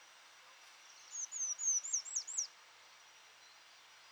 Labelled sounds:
American Redstart (Setophaga ruticilla)
- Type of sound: song
- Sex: male
- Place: Steven's Institute Cliffs, Hoboken, Hudson County, New Jersey, United States
- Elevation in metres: 20
- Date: 2017-05-17 08:00
- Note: adult male song vocalisation